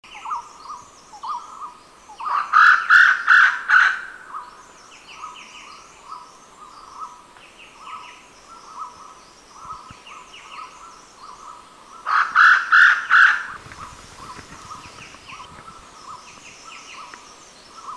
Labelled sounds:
Grey Peacock-Pheasant (Polyplectron bicalcaratum)
- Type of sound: call
- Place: Chong Yen, Mae Wong NP, Thailand
- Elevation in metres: 1340
- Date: 2014-03-07 08:30